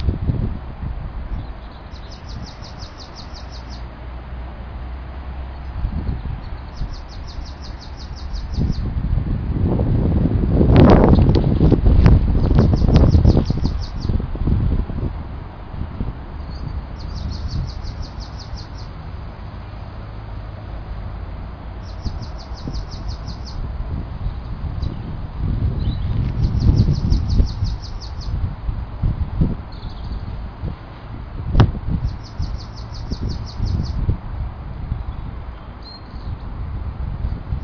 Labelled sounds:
Coal Tit (Periparus ater)
- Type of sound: song
- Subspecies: hibernicus
- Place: Cork, Cork City, Cork, Ireland
- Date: 2008-04-01
- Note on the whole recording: Alternate song type